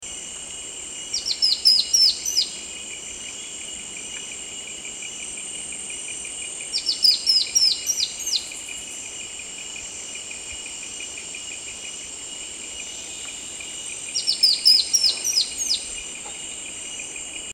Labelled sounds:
Black-throated Antbird (Myrmophylax atrothorax)
- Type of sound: song
- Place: Presidente Figueiredo, State of Amazonas, Brazil
- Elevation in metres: 110
- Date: 2018-09-16 07:30